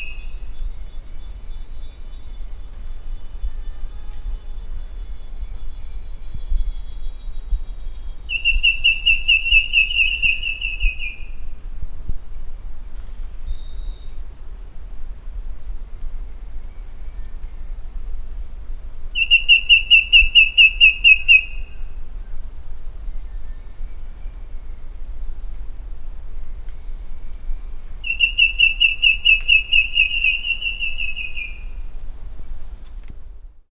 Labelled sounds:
Allpahuayo Antbird (Percnostola arenarum)
- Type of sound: Song